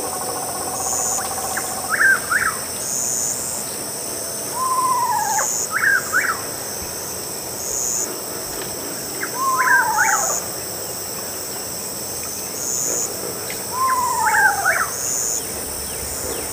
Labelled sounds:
Eastern Screech Owl (Megascops asio)
- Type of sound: song